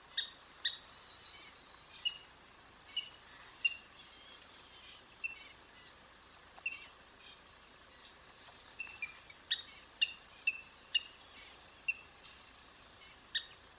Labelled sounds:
Water Rail (Rallus aquaticus)
- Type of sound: alarm call